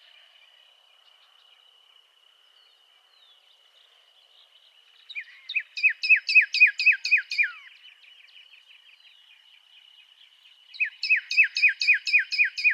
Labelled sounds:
Pyrrhuloxia (Cardinalis sinuatus)
- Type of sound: song